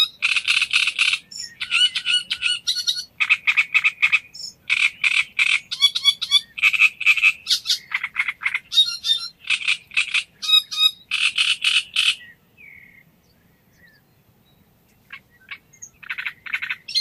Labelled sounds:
Great Reed Warbler (Acrocephalus arundinaceus)
- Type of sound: song